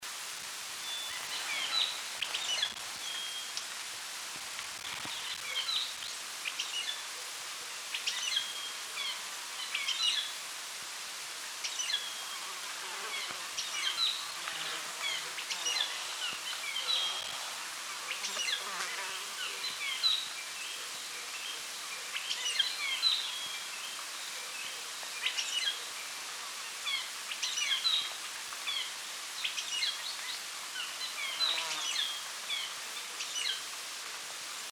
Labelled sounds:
Chestnut-breasted Chlorophonia (Chlorophonia pyrrhophrys)
- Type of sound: song
- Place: Finca La Carbonera (canon del rio Toche), Tolima, Colombia
- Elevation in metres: 2900
- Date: 1998-09-27 09:57